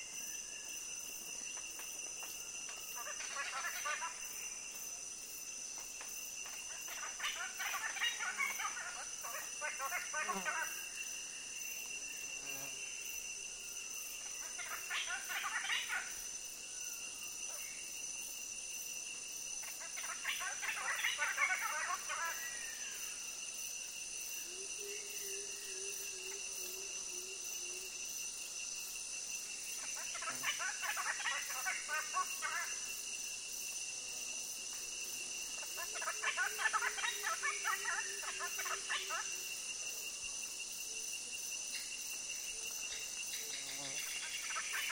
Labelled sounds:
Swamp Palm Bulbul (Thescelocichla leucopleura)
- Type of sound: song